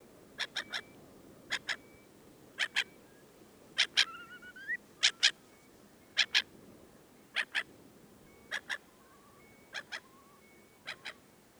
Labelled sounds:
Black-headed Gull (Chroicocephalus ridibundus)
- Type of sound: alarm call
- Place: near Allenheads, Northumberland, England, United Kingdom
- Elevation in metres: 460
- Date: 2005-05-12 05:30
- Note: alarm call in flight to ground predator (recordist) near nesting colony